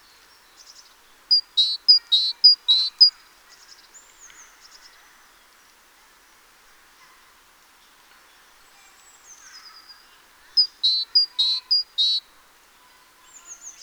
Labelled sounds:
Great Tit (Parus major)
- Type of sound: song